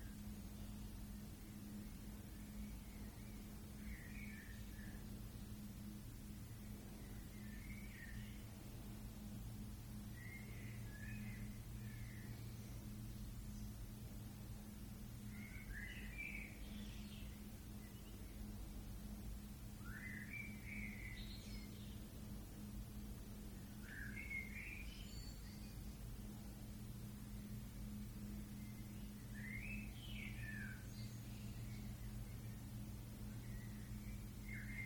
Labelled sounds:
Common Blackbird (Turdus merula)
- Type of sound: song